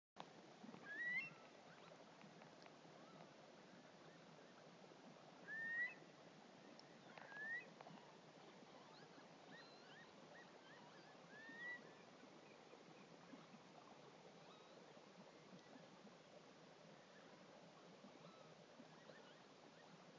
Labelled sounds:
Eurasian Curlew (Numenius arquata)
- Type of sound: flight call
- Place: Isbister (near North Roe), Shetland Islands, Scotland, United Kingdom
- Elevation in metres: 20
- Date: 2019-03-08 12:10
- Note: Unmodified recording of single bird calling as it flew away; Lapwing in background